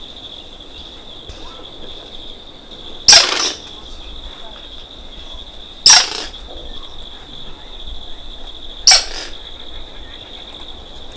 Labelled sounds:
Blue Coua (Coua caerulea)
- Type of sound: call